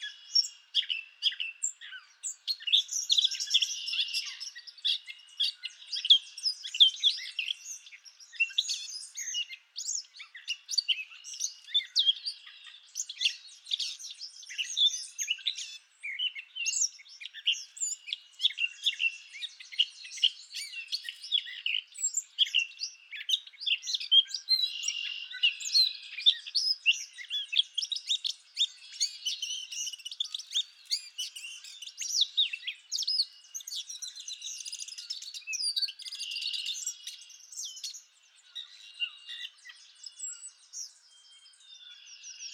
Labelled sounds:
Grey Catbird (Dumetella carolinensis)